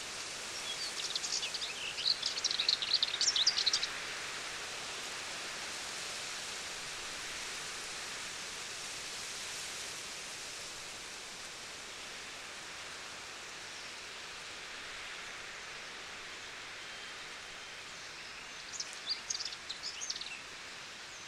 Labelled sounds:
Eastern Subalpine Warbler (Curruca cantillans)
- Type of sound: song
- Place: Forêt de Maures, Var, Provence-Alpes-Côte d'Azur, France
- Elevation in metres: 220
- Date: 2019-04-28 08:06
- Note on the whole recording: Clearly a mediterranean Sylvia Sp., but which one? Seen, but lit from behind. Same individual as XC469699